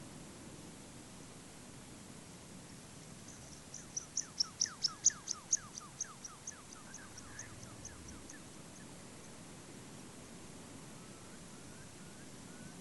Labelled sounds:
Common Shelduck (Tadorna tadorna)
- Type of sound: nocturnal flight call
- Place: Coddstown, Wexford, County Wexford, Ireland
- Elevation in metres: 0
- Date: 2022-04-26 23:00